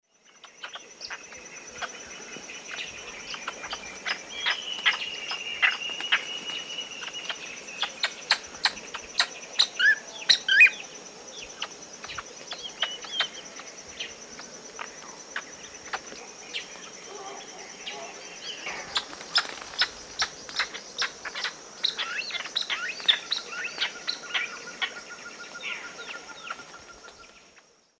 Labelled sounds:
Groove-billed Ani (Crotophaga sulcirostris)
- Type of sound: call
- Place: Loja: Lalamor, Ecuador
- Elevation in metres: 150